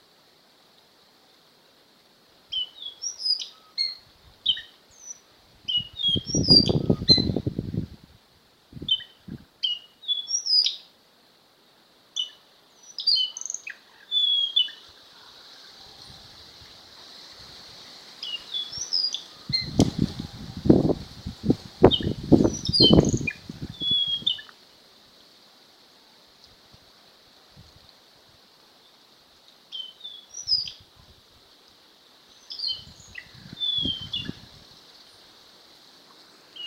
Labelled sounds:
Black Catbird (Melanoptila glabrirostris)
- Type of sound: song